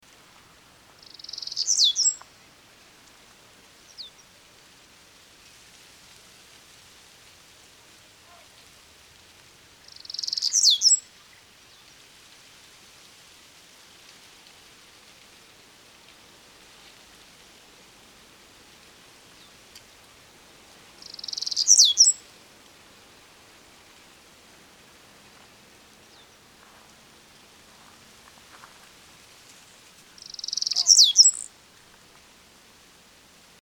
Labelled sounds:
Cinnamon-breasted Bunting (Emberiza tahapisi)
- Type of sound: song
- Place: Lotri Bay, Siavonga, Southern Province, Zambia
- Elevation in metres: 500
- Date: 2023-05-21 08:00